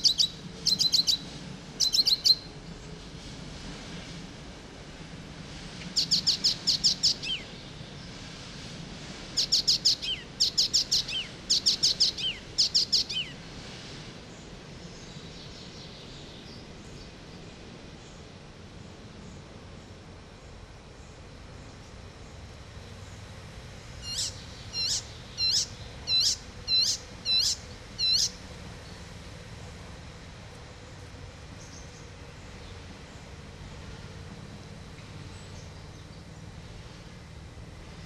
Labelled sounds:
Icterine Warbler (Hippolais icterina)
- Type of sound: song